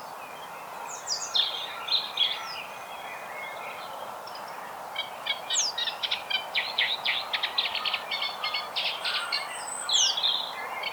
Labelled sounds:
Common Reed Bunting (Emberiza schoeniclus)
- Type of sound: call